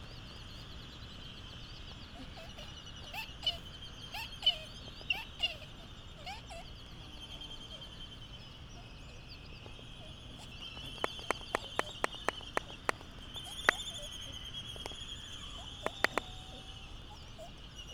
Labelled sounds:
Laysan Albatross (Phoebastria immutabilis)
- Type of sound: call